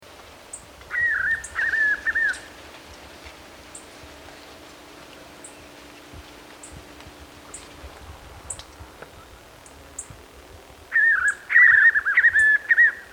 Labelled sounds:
Caatinga Puffbird (Nystalus maculatus)
- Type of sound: song
- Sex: female, male
- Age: adult
- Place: Cuiabá, Mato Grosso, Brazil
- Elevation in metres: 750
- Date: 2020-11-11 08:00